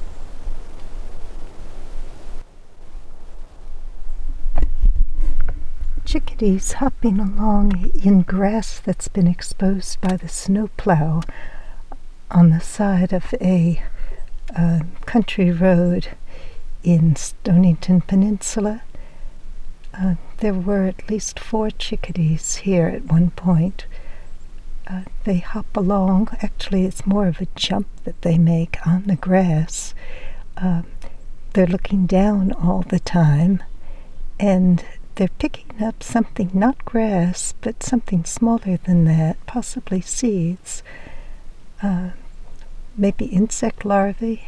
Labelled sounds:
Black-capped Chickadee (Poecile atricapillus)
- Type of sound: call